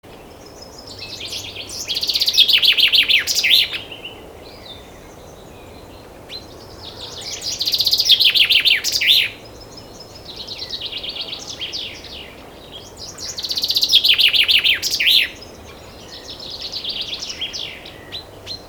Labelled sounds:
Common Chaffinch (Fringilla coelebs)
- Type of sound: song
- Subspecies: coelebs
- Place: Burunduki, Krasnoarmeysky District, Chuvashia, Russian Federation
- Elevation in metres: 150
- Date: 2016-04-10 18:30